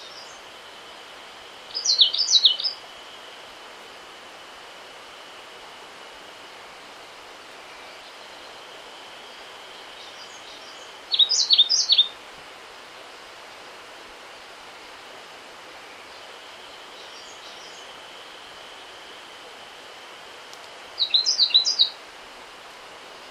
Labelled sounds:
Alström's Warbler (Phylloscopus soror)
- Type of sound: song